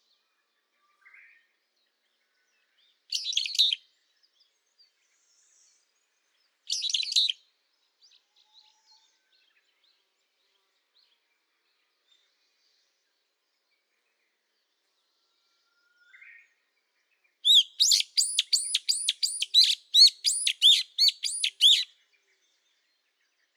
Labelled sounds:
Brown-eared Bulbul (Hypsipetes amaurotis)
- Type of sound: call